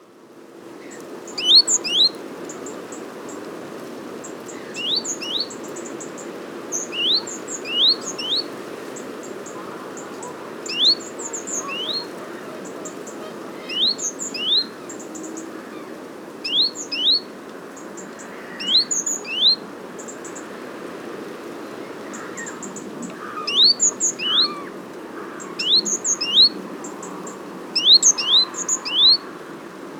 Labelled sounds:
Great Tit (Parus major)
- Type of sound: call, imitation
- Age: adult
- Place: Golden Gates Lakes (near Stanford-le-Hope), Thurrock, England, United Kingdom
- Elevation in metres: 0
- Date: 2024-02-16 13:30
- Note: The bird was clearly seen in a small tree adjacent to a lake. The call is reminiscent of common chiffchaff. However, where the chiffchaff makes a single note at fairly regular intervals, this great tit mostly called twice at fairly regular intervals. This is quite a noisy environment